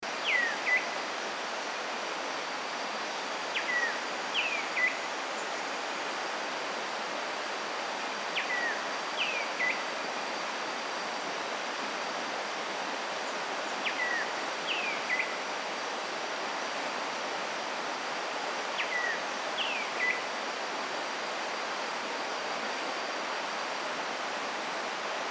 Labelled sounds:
African Emerald Cuckoo (Chrysococcyx cupreus)
- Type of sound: song
- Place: Ankasa, Ghana
- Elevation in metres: 70
- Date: 2023-01-04 07:00